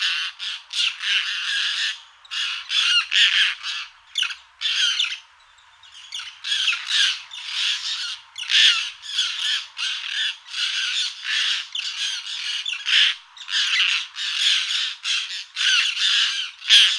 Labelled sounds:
Roseate Tern (Sterna dougallii)
- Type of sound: flight call